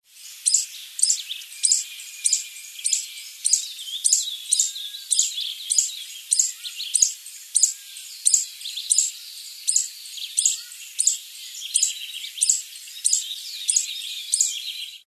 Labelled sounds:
Green-crowned Plovercrest (Stephanoxis lalandi)
- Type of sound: song
- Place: Argentina Salto Encantado, Misiones, Argentina
- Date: 1990-10-13